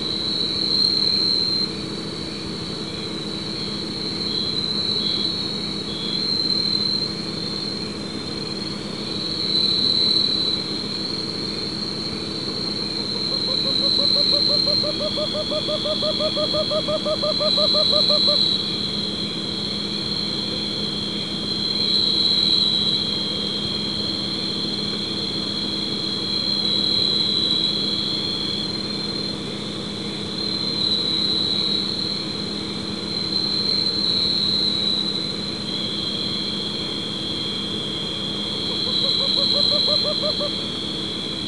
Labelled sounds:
Cinnamon Screech Owl (Megascops petersoni)
- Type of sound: song